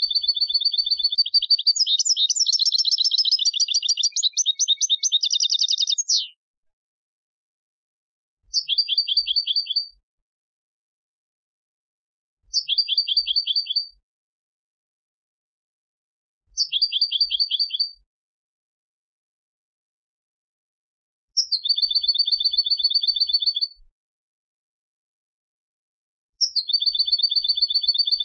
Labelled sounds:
European Goldfinch (Carduelis carduelis)
- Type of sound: song